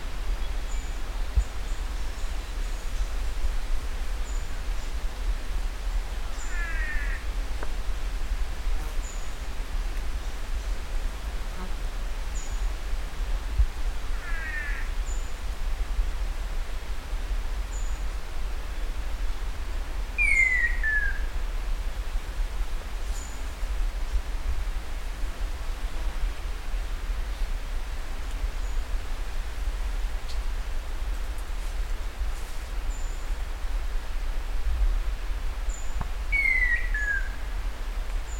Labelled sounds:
Long-tailed Manakin (Chiroxiphia linearis)
- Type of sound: call